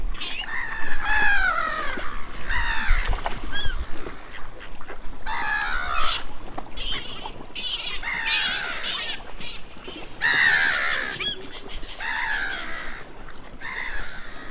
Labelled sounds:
Black-headed Gull (Chroicocephalus ridibundus)
- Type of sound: call
- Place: Barnim (near Joachimsthal), Brandenburg, Germany
- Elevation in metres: 40
- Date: 2020-01-19 10:00